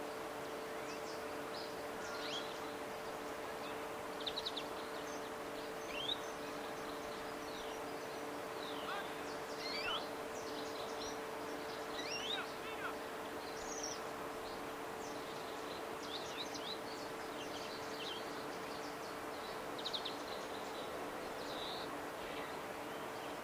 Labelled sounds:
European Greenfinch (Chloris chloris)
- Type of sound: subsong